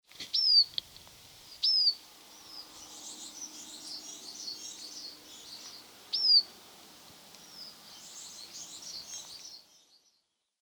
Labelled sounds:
Timberline Wren (Thryorchilus browni)
- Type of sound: call
- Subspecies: basultoi
- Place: Cerro de la Muerte, Costa Rica
- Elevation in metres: 3300
- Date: 2010-03-25 11:28
- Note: Chattering from another pair with an apparently adjacent territory in the background